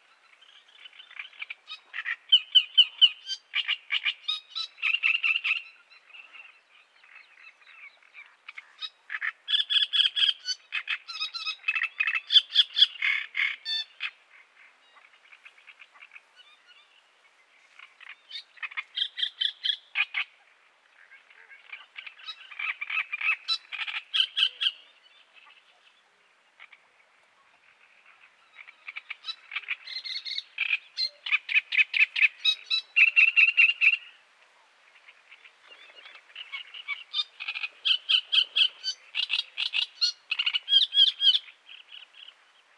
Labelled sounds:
Great Reed Warbler (Acrocephalus arundinaceus)
- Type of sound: song